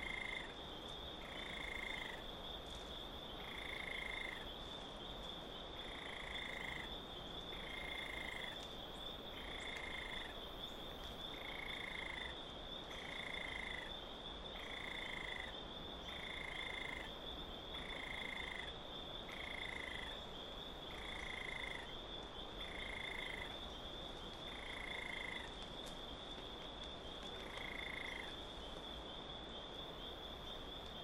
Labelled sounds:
Stiles's Tapaculo (Scytalopus stilesi)
- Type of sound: song